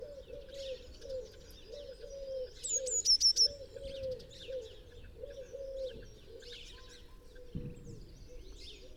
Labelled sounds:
Eurasian Blue Tit (Cyanistes caeruleus)
- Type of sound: call
- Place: Ryedale District (near Helperthorpe), North Yorkshire, England, United Kingdom
- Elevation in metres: 80
- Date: 2017-03-16 05:24
- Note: Blue tit call ... not filtered ... parabolic ... background noise ... recorded close to nest hole in outbuilding